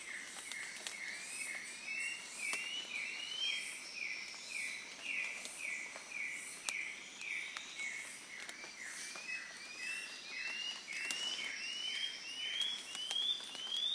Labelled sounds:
Common Scale-backed Antbird (Willisornis poecilinotus)
- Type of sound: alarm call, song
- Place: Reserva Natural La Isla Escondida, Colombia
- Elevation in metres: 850
- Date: 2017-03-19 14:30